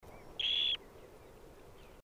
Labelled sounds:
Dunlin (Calidris alpina)
- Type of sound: call
- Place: Delmarva Peninsula (near Chincoteague), Accomack County, Virginia, United States
- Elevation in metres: 0
- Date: 2021-05-07 08:15